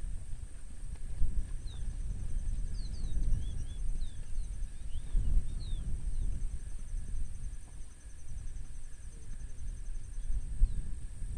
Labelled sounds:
Marsh Seedeater (Sporophila palustris)
- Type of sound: song